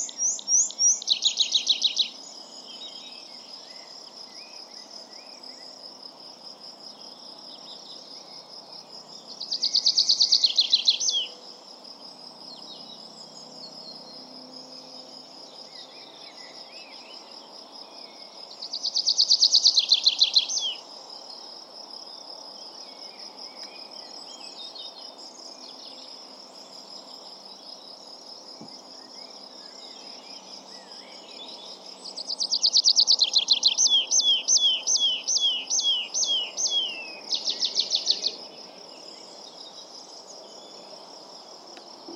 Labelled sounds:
Tree Pipit (Anthus trivialis)
- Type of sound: song